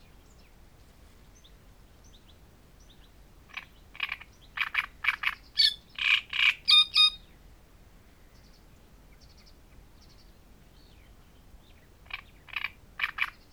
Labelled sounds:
Great Reed Warbler (Acrocephalus arundinaceus)
- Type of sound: song